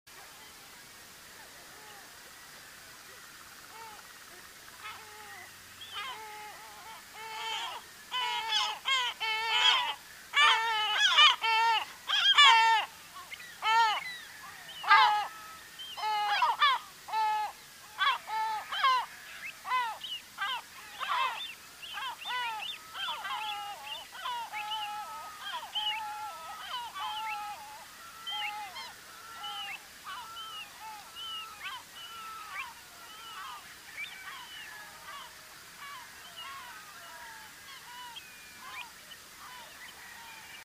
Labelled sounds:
Yellow-legged Gull (Larus michahellis)
- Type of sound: call
- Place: salinas de bonanza, sanlúcar de barrameda, cádiz, andalucía, Spain
- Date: 2016-08-07